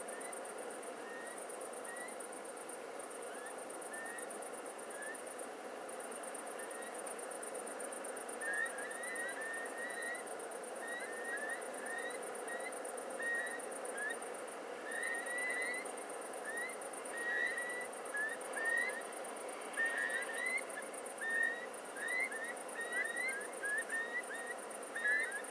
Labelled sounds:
Eurasian Curlew (Numenius arquata)
- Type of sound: nocturnal flight call